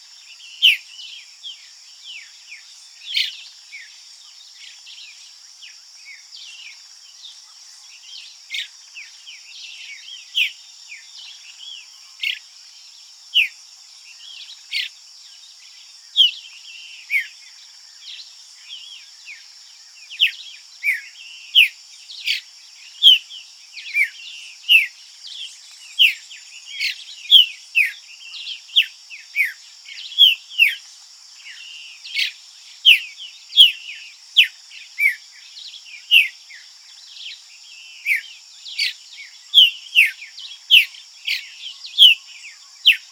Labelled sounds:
Streaked Saltator (Saltator striatipectus)
- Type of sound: song